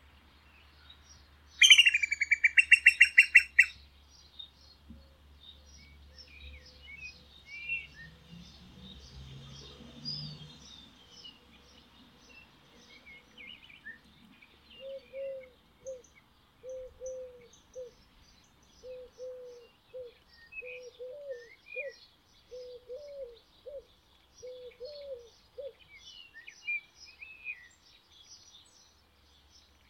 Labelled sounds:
European Green Woodpecker (Picus viridis)
- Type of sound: call
- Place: Gijón, Asturias, Principado de Asturias, Spain
- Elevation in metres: 10
- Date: 2019-06-08 10:30